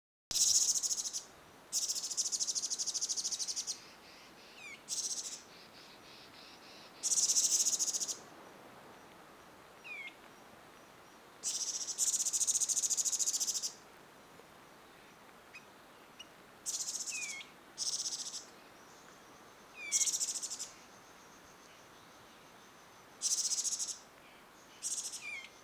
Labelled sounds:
Taiwan Barwing (Actinodura morrisoniana)
- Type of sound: song
- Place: Wufeng Township, Hsinchu County, Taiwan
- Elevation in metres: 2400
- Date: 2022-06-15 08:30